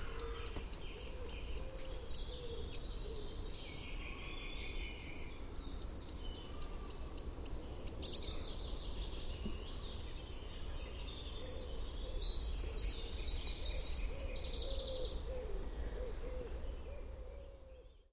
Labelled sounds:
Goldcrest (Regulus regulus)
- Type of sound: Song